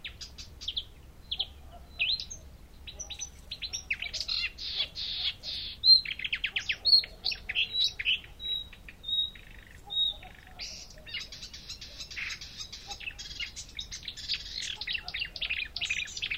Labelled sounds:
Marsh Warbler (Acrocephalus palustris)
- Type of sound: song